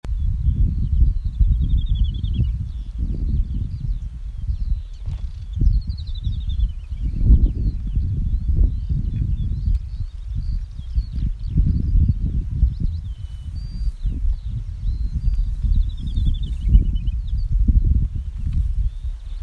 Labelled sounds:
Asian Desert Warbler (Curruca nana)
- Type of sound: call, song
- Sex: male
- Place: Holy Island, Northumberland, England, United Kingdom
- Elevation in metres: 10
- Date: 2020-06-16 09:49